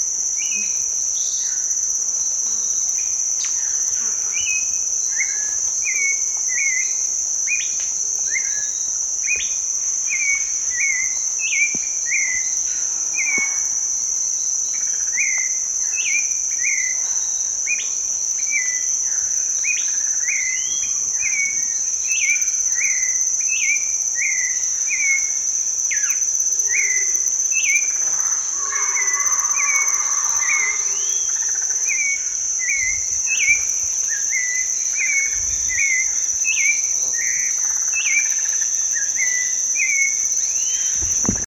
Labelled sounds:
Hauxwell's Thrush (Turdus hauxwelli)
- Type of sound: call, song
- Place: Antofagasta, near Riberalta, Bolivia
- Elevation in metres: 130
- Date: 2018-07-22 16:00